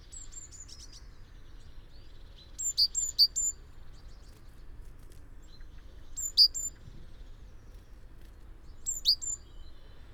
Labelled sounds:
Great Tit (Parus major)